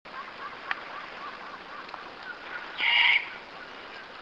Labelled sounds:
Great Horned Owl (Bubo virginianus)
- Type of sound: call
- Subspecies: saturatus
- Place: Rocky Point Bird Observatory, Vancouver Island, BC, Canada
- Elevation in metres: 5
- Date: 2009-08-24 10:00